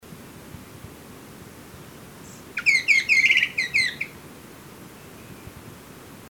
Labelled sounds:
Olive-backed Woodcreeper (Xiphorhynchus triangularis)
- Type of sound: call
- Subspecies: triangularis
- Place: Zamora-Chinchipe: Chinapinza at 1700 m, Ecuador
- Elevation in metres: 1700
- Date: 1990-09-18 18:30